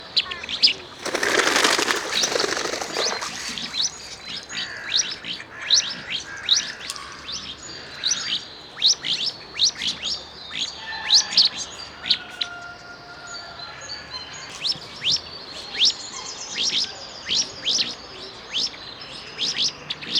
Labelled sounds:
Mandarin Duck (Aix galericulata)
- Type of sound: alarm call, call, "chouit" call and grunt
- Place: La Celle-les-Bordes, Yvelines, Île-de-France, France
- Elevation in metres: 130
- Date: 2020-01-25 13:00